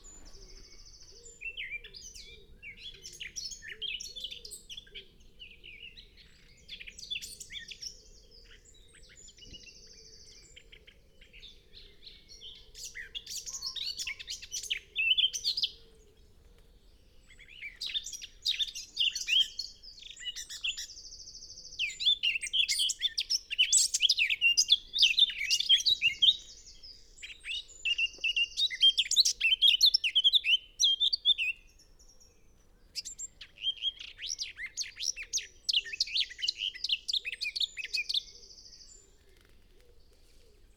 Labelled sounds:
Eurasian Blackcap (Sylvia atricapilla)
- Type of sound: song
- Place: Ryedale District (near West Lutton), North Yorkshire, England, United Kingdom
- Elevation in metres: 100
- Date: 2017-05-02 06:36